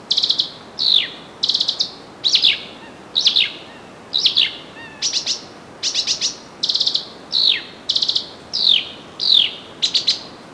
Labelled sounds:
Marsh Warbler (Acrocephalus palustris)
- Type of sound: song